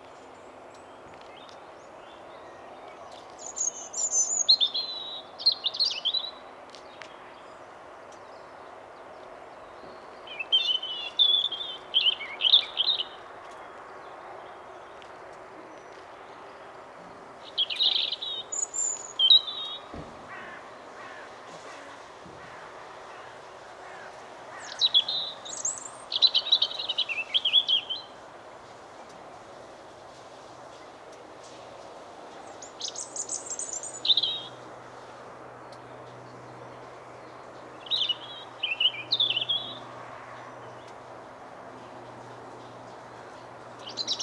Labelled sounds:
European Robin (Erithacus rubecula)
- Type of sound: song